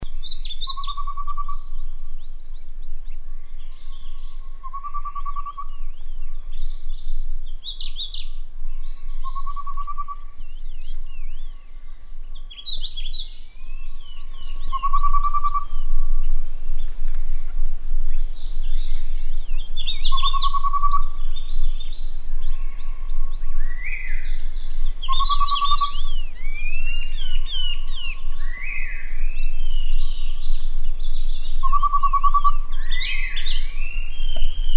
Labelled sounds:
Slender-billed Scimitar Babbler (Pomatorhinus superciliaris)
- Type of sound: song
- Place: Eaglenest Wildlife Sanctuary, Arunachal Pradesh, India
- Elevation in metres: 2750
- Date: 2011-04-18 10:00